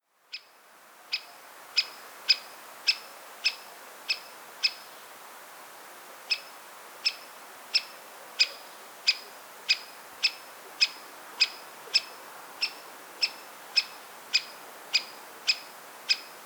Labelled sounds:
Great Spotted Woodpecker (Dendrocopos major)
- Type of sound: call
- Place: Sceautres, Ardèche, Auvergne-Rhône-Alpes, France
- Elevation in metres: 480
- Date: 2020-12-31 15:00